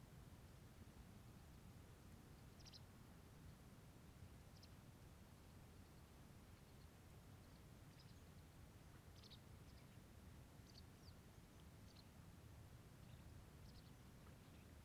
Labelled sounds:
White Wagtail (Motacilla alba)
- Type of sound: call
- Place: Gmina Rydzyna (near Dąbcze), leszczyński, wielkopolskie, Poland
- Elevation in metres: 90
- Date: 2019-08-19 06:43
- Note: Recording at small water reservoir (40 ha), close to small city. Recorder Zoom H1